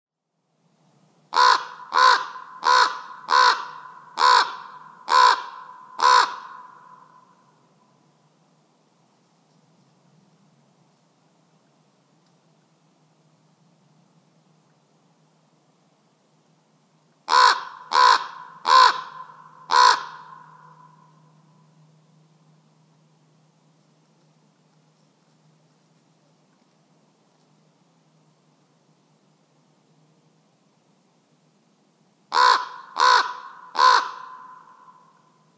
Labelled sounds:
Northern Raven (Corvus corax)
- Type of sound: call
- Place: Saunja, Noarootsi Parish, Lääne maakond, Estonia
- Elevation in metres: 0
- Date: 2017-03-12 13:26
- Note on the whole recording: In nesting area. Recorded from webcam White-tailed eagle (Merikotkas) , Saunja bay, Lääne County, Estonia